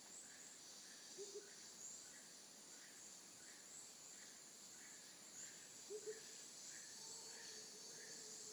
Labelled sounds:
Rufous Motmot (Baryphthengus martii)
- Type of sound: song
- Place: Pipeline Road, Panama
- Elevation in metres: 70
- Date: 2014-01-04 08:30